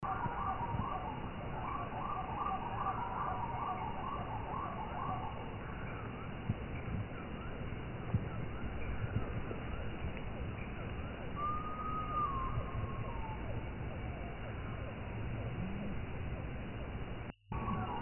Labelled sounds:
Spot-winged Wood Quail (Odontophorus capueira)
- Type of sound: song
- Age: adult
- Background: Nyctibius griseus & Jaguar (Panthera onca)
- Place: Forestal Belga (Cruce Caballero), San Pedro, Misiones, Argentina
- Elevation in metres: 420
- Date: 2019-10-10 21:00
- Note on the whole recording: BLL513/23. Jaguar (Panthera onca) de fondo (el mugido corto profundo). Aves Argentinas/AOP (Informe Aves Forestal Belga). ca. 26°32'37"S 53°45'41"W. La segunda vez a 40 m de distancia del micrófono. Identificación cortesía: Gabriel Moresco y Miguel Castelino